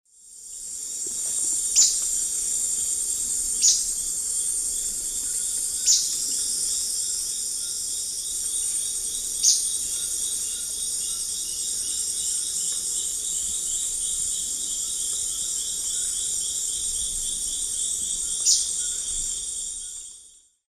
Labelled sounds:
Short-billed Leaftosser (Sclerurus rufigularis)
- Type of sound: call
- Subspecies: brunnescens
- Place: Orellana: 'Yuturi Lodge', s-bank Río Napo, Ecuador
- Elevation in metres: 220